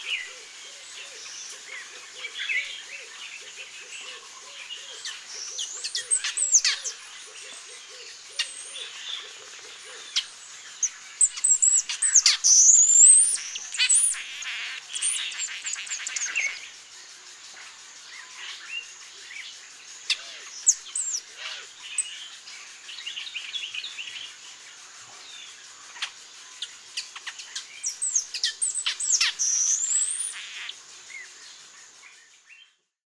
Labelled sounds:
Southern Brown-throated Weaver (Ploceus xanthopterus)